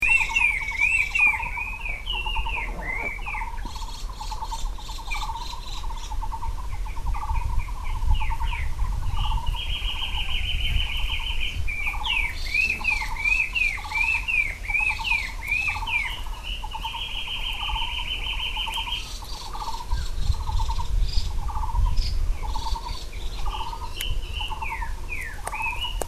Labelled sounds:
Taiwan Hwamei (Garrulax taewanus)
- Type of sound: song
- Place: Taiwan, New Taipei City
- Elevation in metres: 10
- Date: 2021-04-06 09:30